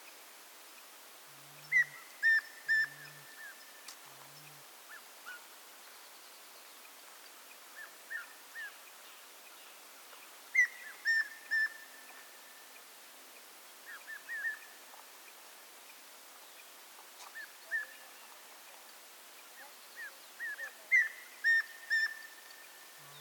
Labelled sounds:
Tawny Antpitta (Grallaria quitensis)
- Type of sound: song
- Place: Pifo, Distrito Metropolitano de Quito, Pichincha, Ecuador
- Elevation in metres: 4100
- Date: 2019-11-01 00:00